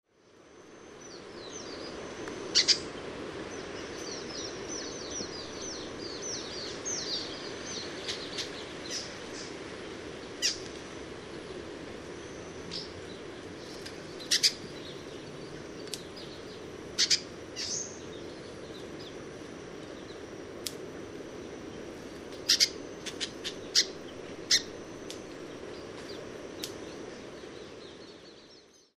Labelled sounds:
Streaked Fantail (Rhipidura verreauxi)
- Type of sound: call
- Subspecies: layardi
- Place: FEA Tower Trail, Colo y Suva, Viti Levu, Fiji
- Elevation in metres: 280
- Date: 2012-06-23 14:29
- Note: Two birds foraging on forest edge, hawking flying insects. Recording equipment: Telinga pro 7 stereo dat mic, sound devices 702